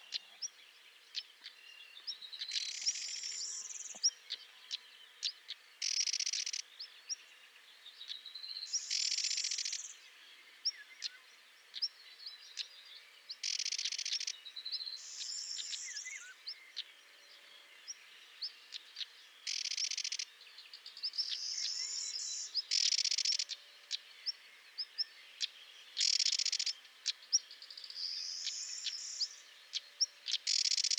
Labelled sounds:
Spectacled Warbler (Curruca conspicillata)